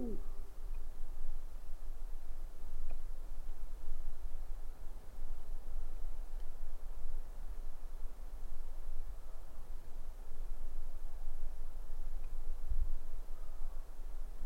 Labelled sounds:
Eurasian Eagle-Owl (Bubo bubo)
- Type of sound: song